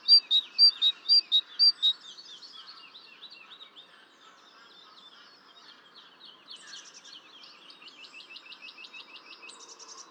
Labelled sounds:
Great Tit (Parus major)
- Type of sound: call